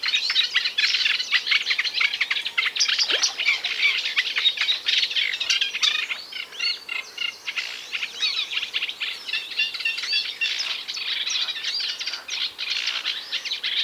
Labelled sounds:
Eurasian Reed Warbler (Acrocephalus scirpaceus)
- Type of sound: song
- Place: De Zoom - Kalmthoutse Heide (near Kalmthout), Antwerp, Flanders, Belgium
- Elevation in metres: 20
- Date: 2019-06-29 00:00